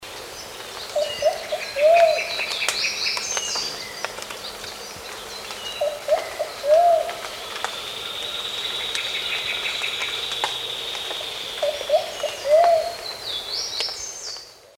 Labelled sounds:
Plumbeous Pigeon (Patagioenas plumbea)
- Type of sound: song
- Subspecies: plumbea
- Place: Itatiaia National Park. Rio Maromba trail, Brazil
- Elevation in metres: 1300
- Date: 1996-11-03 06:30